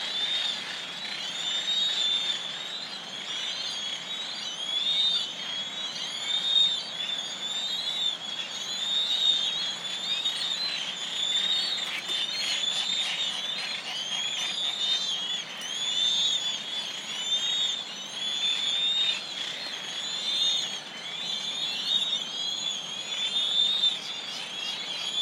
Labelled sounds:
Lesser Noddy (Anous tenuirostris)